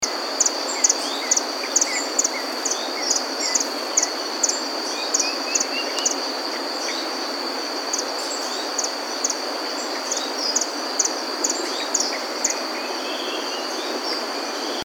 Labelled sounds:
Javan Sunbird (Aethopyga mystacalis)
- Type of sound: song
- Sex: male
- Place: Carita, West Java, Indonesia
- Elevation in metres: 240
- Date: 2012-11-01 08:00
- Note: Same bird as XC141788